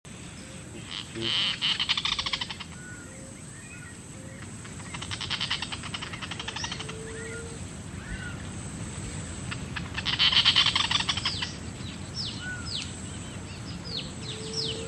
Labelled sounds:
White-bellied Spinetail (Mazaria propinqua)
- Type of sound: call, song
- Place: Padre Island, near Cumaceba Lodge, Peru
- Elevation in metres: 100
- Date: 2006-01-19
- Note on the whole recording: several kinds of songs. also agitated calls/song at the end